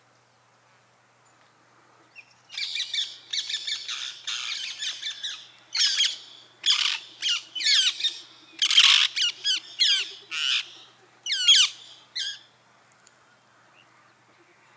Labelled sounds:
Rose-ringed Parakeet (Psittacula krameri)
- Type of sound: alarm call, flight call
- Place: Caio, Cacheu, Guinea-Bissau
- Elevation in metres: 0
- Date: 2020-01-16 18:57